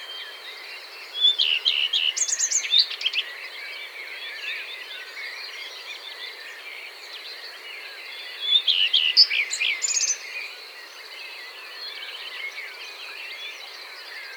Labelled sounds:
Common Redstart (Phoenicurus phoenicurus)
- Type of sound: song